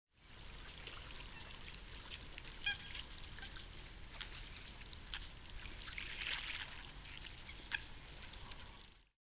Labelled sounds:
Eurasian Coot (Fulica atra)
- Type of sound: call
- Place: Réserve Naturelle Du Haut Geer (near Geer), Liège, Wallonie, Belgium
- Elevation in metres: 130
- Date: 2021-01-22 15:00